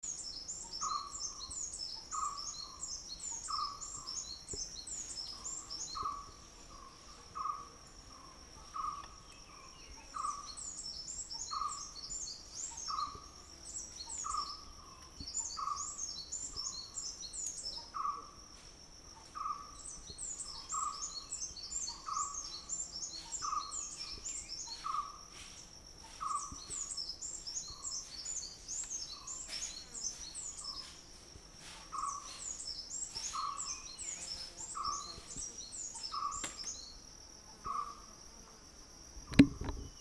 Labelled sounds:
Crimson-backed Sunbird (Leptocoma minima)
- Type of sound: song
- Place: Amboli, Sindhudurg, Maharashtra, India
- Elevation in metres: 800
- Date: 2018-02-02 17:00
- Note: A Crimson-backed Sunbird is singing almost throughout the recording, and A Brown-headed Barbet is also heard throughout the length of the recording. The call of the barbet has been recorded louder than the sunbird, although the main purpose of the recording was to record the sound of the sunbird